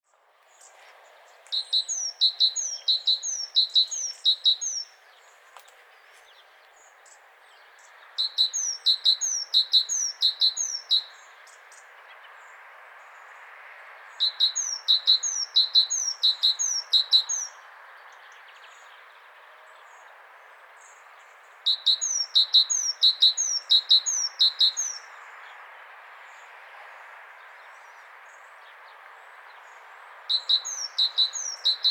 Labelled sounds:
Great Tit (Parus major)
- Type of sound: song
- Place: Mława (near Mlawa), Mława County, Masovian Voivodeship, Poland
- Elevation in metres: 140
- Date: 2016-04-05 17:00